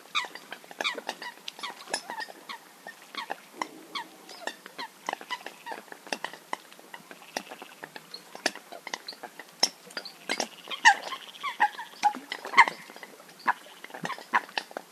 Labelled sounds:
Eurasian Coot (Fulica atra)
- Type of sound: call